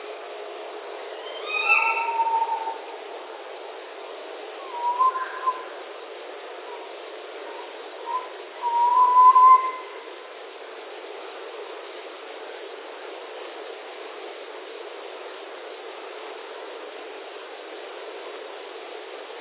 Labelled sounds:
Tawny Owl (Strix aluco)